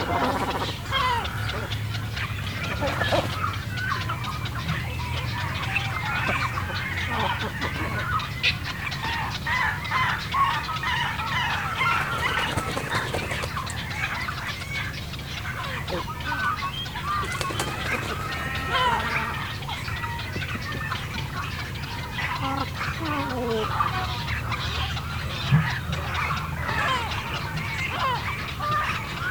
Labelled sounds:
Great Cormorant (Phalacrocorax carbo)